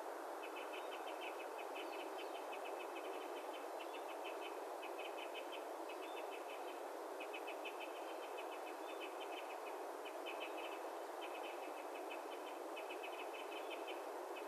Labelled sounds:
Red Crossbill (Loxia curvirostra)
- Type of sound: call